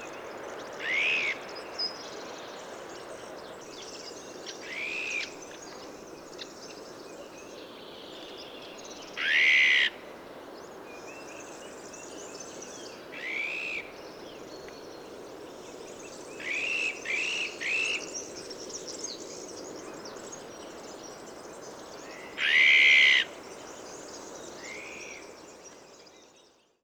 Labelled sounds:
Iberian Magpie (Cyanopica cooki)
- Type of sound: call